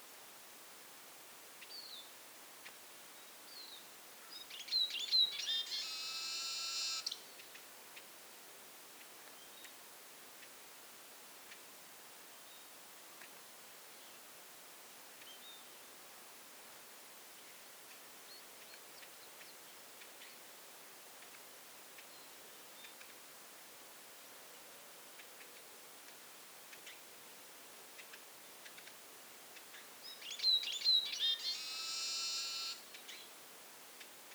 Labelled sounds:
Eurasian Siskin (Spinus spinus)